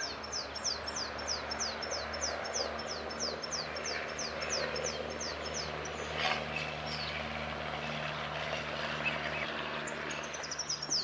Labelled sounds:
Hooded Tanager (Nemosia pileata)
- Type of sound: song